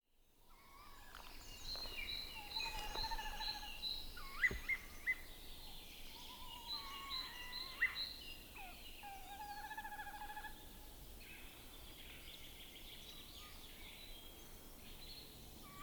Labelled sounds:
Eurasian Jay (Garrulus glandarius)
- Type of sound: call, imitation
- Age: adult
- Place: Knyszyn Forest (near Cieliczanka), Podlaskie Voivodeship, Poland
- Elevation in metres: 150
- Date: 2024-03-30 08:00
- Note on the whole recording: habitat: temperate coniferous forest; behaviour: Three birds were moving in the tree canopy, mimicking the calls of both male and female Tawny Owls (Strix aluco) within the first 36 seconds of the recording. There was also a male Tawny Owl call in the background, but I’m unsure whether it was another jay or a real owl. The timing of the recording is unusual for Tawny Owl call activity. After I stopped recording, the Jays responded to my whistle, which imitated the calls of a male Tawny Owl, and they approached